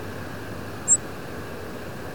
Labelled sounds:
European Robin (Erithacus rubecula)
- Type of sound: nocturnal flight call
- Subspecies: rubecula
- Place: IJsselstein, IJsselstein, Utrecht, Netherlands
- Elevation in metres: 0
- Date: 2021-10-05 00:22